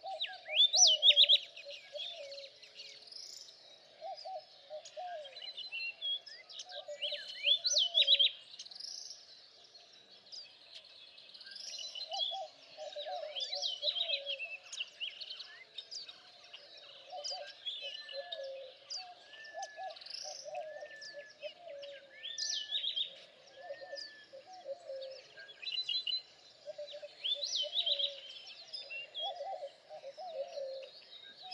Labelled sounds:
Happy Wren (Pheugopedius felix)
- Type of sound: song